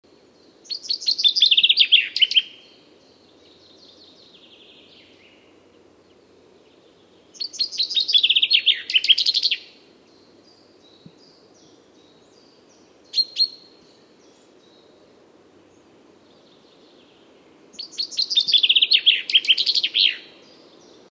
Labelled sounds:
Common Chaffinch (Fringilla coelebs)
- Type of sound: song
- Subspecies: coelebs
- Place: Hrabenov (SU), Czech Republic
- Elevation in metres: 450
- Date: 2010-04-04 12:12